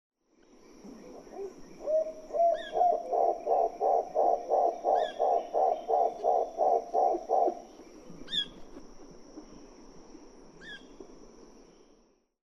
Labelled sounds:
Black-billed Turaco (Tauraco schuettii)
- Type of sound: song
- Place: Buhoma, Bwindi Impenetrable Forest, Uganda
- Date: 2022-06-25 16:00